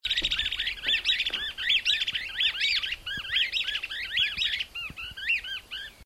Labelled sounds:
Chapada Flycatcher (Guyramemua affine)
- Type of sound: song
- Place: Emas National Park, Goias state, Brazil
- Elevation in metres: 900
- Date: 2009-05-03